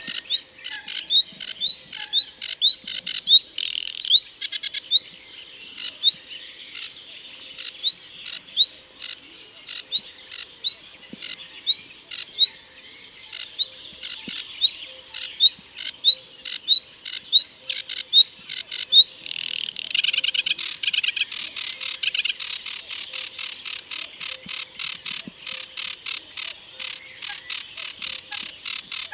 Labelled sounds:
Sedge Warbler (Acrocephalus schoenobaenus)
- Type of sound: song
- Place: Les Bréviaires, Yvelines, Île-de-France, France
- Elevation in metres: 170
- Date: 2018-05-13 06:30